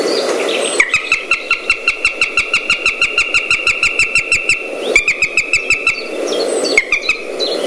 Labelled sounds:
Northern Goshawk (Accipiter gentilis)
- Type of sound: call
- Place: Le Bois-Plage-en-Ré, Charente-Maritime, Nouvelle-Aquitaine, France
- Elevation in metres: 10
- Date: 2011-05-06 11:00
- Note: female arriving to the nest